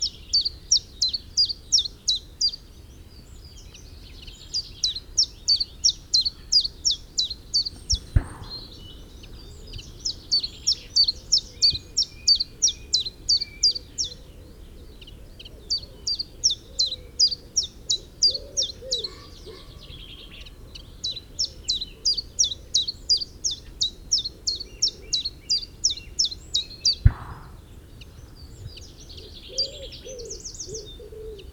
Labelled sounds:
Common Chiffchaff (Phylloscopus collybita)
- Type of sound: song
- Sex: male
- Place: Ryedale District (near West Heslerton), North Yorkshire, England, United Kingdom
- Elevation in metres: 160
- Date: 2012-04-09 07:32